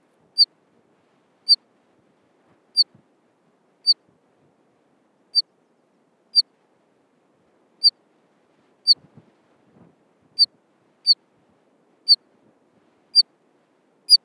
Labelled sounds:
Northern Wheatear (Oenanthe oenanthe)
- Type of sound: call